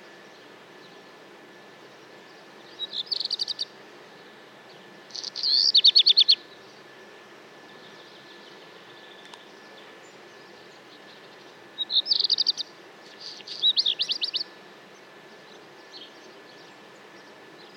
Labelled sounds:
Common Redstart (Phoenicurus phoenicurus)
- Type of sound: song